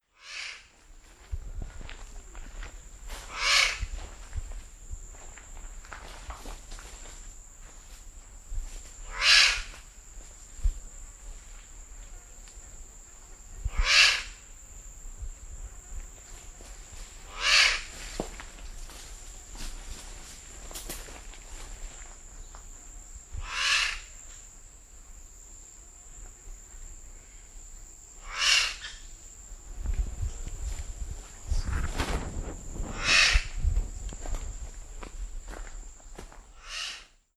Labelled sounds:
Lidth's Jay (Garrulus lidthi)
- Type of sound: call
- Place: Kinsakubaru, Amami-Oshima, Kagoshima Prefecture, Japan
- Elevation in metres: 320
- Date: 2014-08-29 11:30